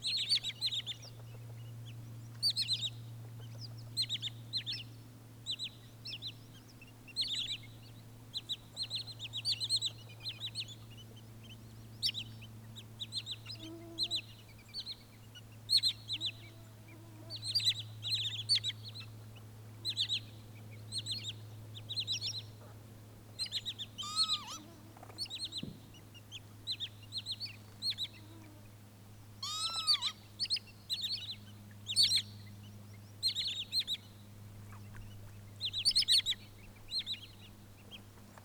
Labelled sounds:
Wood Sandpiper (Tringa glareola)